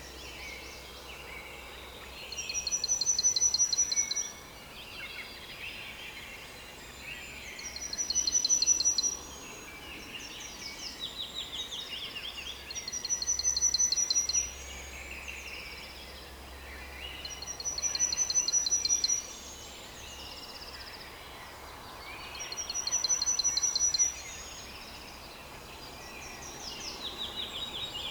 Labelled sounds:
Yellowhammer (Emberiza citrinella)
- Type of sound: song